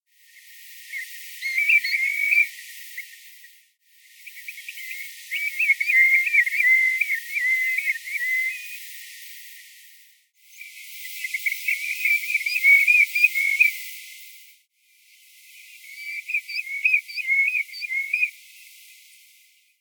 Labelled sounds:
European Golden Plover (Pluvialis apricaria)
- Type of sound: song
- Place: Bei Helmsand, Elpersbuettel, Dithmarschen, Germany
- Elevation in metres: 0
- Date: 2013-09-20 14:52
- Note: Filtered stronlgy so that (deeper) sounds of other birds cannot be identified. At the shore of the wadden sea. Pauses (20 sec and more) omitted. Thanks to Ruud van Beusekom for cerrecting the species